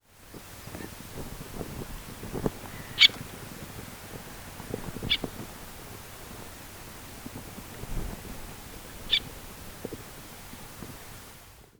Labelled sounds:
Little Tern (Sternula albifrons)
- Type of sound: flight call
- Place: Hoofdplaat, Sluis, Zeeland, Netherlands
- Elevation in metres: 0
- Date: 2022-05-11 08:00